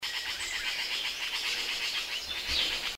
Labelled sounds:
Grey-backed Shrike (Lanius tephronotus)
- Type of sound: alarm call
- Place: Nameri Eco Camp Road, Potasali, Assam, India
- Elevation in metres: 90
- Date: 2012-11-25 15:30